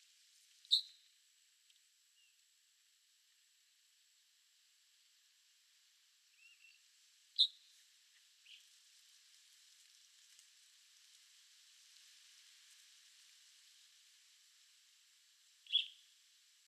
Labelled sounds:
Chalk-browed Mockingbird (Mimus saturninus)
- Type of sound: call